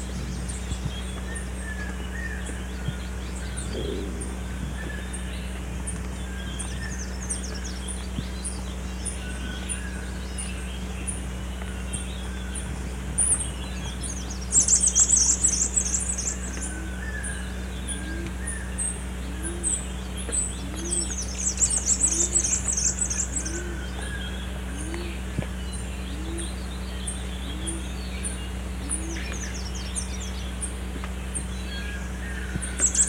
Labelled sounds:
Blue-capped Tanager (Sporathraupis cyanocephala)
- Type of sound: song